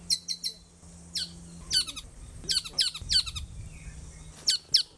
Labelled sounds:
North Island Saddleback (Philesturnus rufusater)
- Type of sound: call, song
- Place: Whangaparāoa, Auckland, Tāmaki-makau-rau, New Zealand
- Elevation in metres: 40
- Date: 2024-03-14 11:17